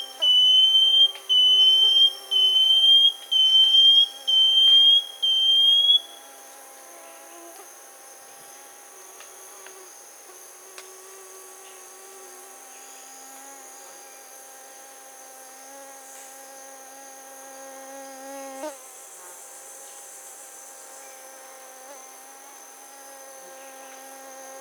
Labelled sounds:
Banded Antbird (Dichrozona cincta)
- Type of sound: song